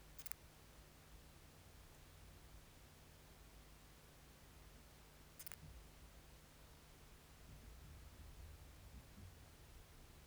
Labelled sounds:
Calabrian Speckled Bush-cricket (Leptophyes calabra)
- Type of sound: calling song
- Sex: male
- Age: adult
- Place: (Calabria) Mte. Tiriolo, above Tiriolo, 854m, 19VI2010, loc1, Italy
- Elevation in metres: 854
- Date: 2010-07-22 23:31
- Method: studio recording
- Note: specimen 1